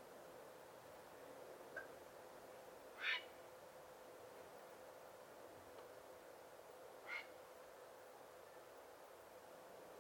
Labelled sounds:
Grey Heron (Ardea cinerea)